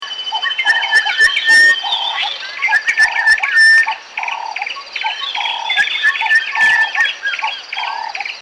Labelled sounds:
Orange-breasted Bushshrike (Chlorophoneus sulfureopectus)
- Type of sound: call
- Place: Mihingo Lodge, Lake Mburo NP, Uganda
- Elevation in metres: 1322
- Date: 2010-03-30 07:23